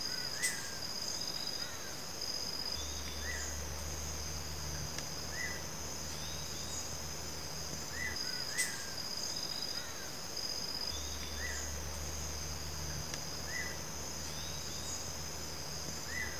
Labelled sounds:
Large-headed Flatbill (Ramphotrigon megacephalum)
- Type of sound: song
- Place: PP Urugua-i, Misiones, Argentina
- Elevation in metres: 320
- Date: 2019-05-05 09:00
- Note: the recording was made with a cell phone in the Uruguai Park, Misiones. The recording was edited